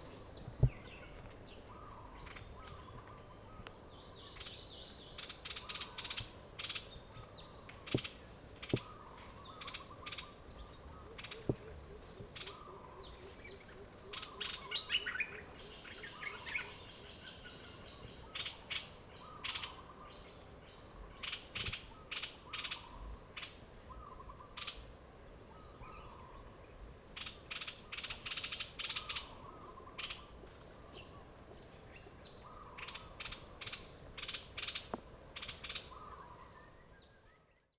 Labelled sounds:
Stripe-throated Bulbul (Pycnonotus finlaysoni)
- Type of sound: call